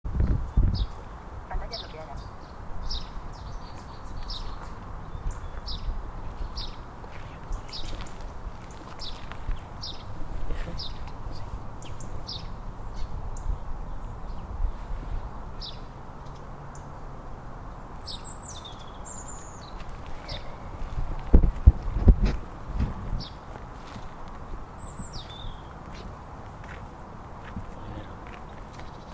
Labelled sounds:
Eurasian Tree Sparrow (Passer montanus)
- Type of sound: call
- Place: parque del alamillo, sevilla, andalucía, Spain
- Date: 2014-10-25